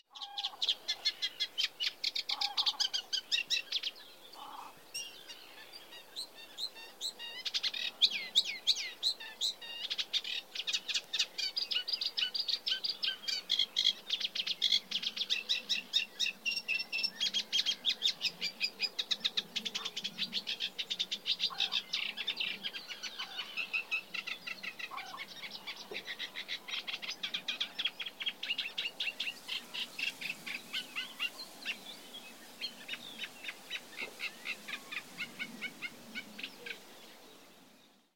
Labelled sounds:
Eurasian Reed Warbler (Acrocephalus scirpaceus)
- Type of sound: song
- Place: City of Canterbury (near Stodmarsh), Kent, England, United Kingdom
- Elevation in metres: 10
- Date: 2017-04-28 07:00